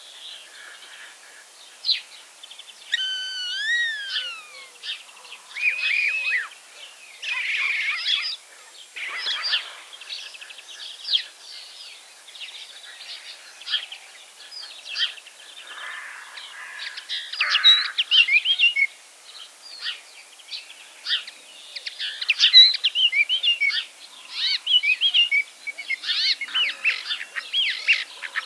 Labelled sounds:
Common Starling (Sturnus vulgaris)
- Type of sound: call, song
- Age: adult
- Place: Sankt Oswald, Freyung-Grafenau, Lower Bavaria, Bavaria, Germany
- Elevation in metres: 800
- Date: 2024-03-10 06:36
- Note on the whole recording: a little charming Starling entertainment. In 00:41 and 00:46 again Linnet calls combined with a presumed Blackcap motif as in XC881353, right at the beginning